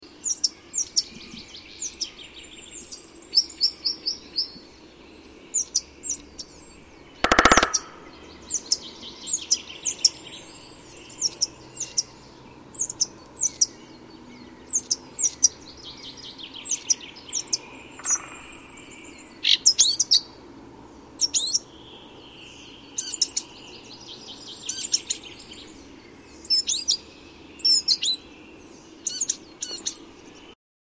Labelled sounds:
Song Thrush (Turdus philomelos)
- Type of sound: call, song
- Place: Saint-Martin-d'Uriage, Isère, Auvergne-Rhône-Alpes, France
- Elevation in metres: 1100
- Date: 2019-03-24 10:00
- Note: Zone boisée proche d'un étang. On entend également un pic épeiche qui tambourine